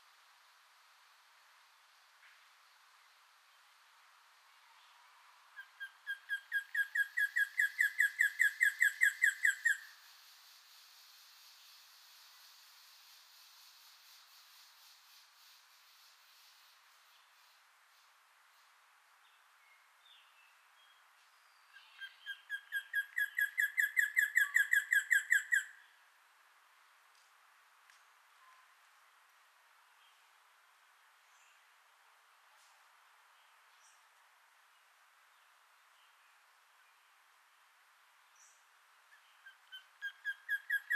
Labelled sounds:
Buff-throated Woodcreeper (Xiphorhynchus guttatus)